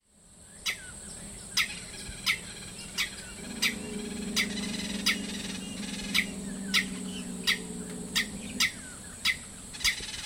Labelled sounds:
Black-striped Sparrow (Arremonops conirostris)
- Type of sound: alarm call
- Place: Puerto Viejo de Sarapiqui, Sarapiqui, Heredia Province, Costa Rica
- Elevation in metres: 50
- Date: 2015-07-11 08:00
- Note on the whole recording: Single bird giving agitated, repeated calling low in a close bush on edge of forest/marshy field. Also White-crowned Parrot chattering in distance from treetop